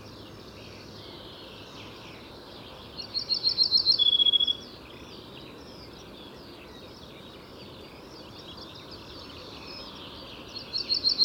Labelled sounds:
Ortolan Bunting (Emberiza hortulana)
- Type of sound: song